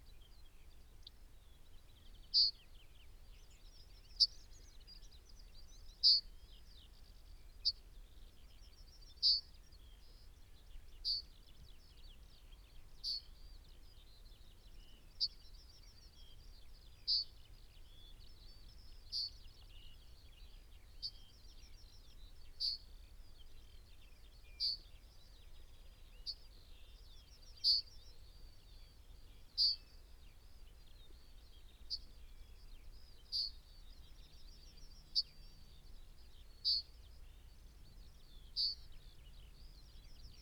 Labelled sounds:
Yellowhammer (Emberiza citrinella)
- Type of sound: call